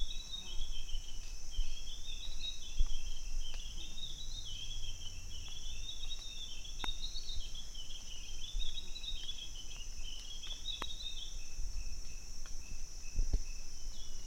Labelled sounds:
Forest Robin (Stiphrornis erythrothorax)
- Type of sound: song